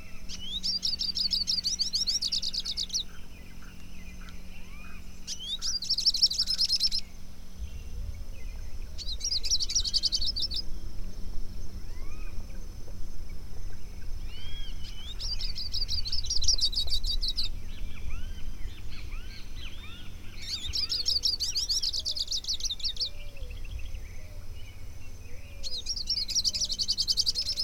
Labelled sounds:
Hooded Siskin (Spinus magellanicus)
- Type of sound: song